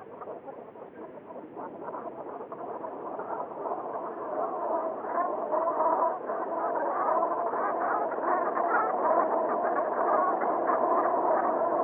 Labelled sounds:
Brant Goose (Branta bernicla)